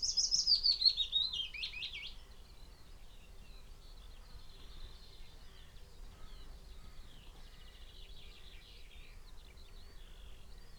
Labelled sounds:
Willow Warbler (Phylloscopus trochilus)